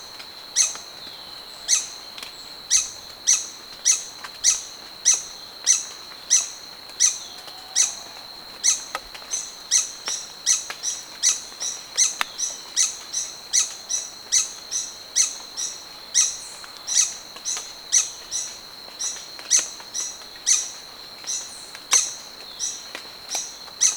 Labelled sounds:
Green Hermit (Phaethornis guy)
- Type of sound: song